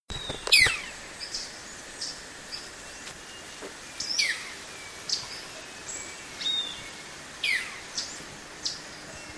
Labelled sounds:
Buff-throated Woodcreeper (Xiphorhynchus guttatus)
- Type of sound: call
- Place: Matoury, La Levée, French Guiana
- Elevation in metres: 10
- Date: 2017-04-18 17:00
- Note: Bird heard in the low, humid, pre-mangrove vegetation. Intervals shortened